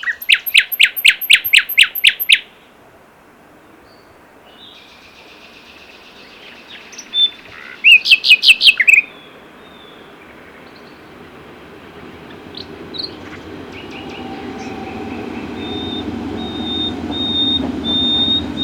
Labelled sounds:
Common Nightingale (Luscinia megarhynchos)
- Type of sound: song